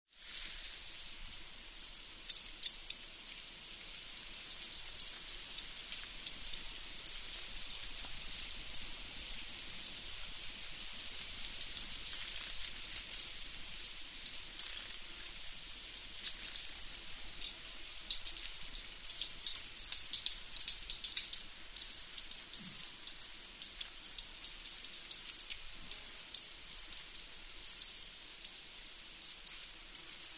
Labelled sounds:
American Bushtit (Psaltriparus minimus)
- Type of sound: call
- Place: Vega del Volcan, San Marcos, Guatemala
- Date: 2024-02-14 17:00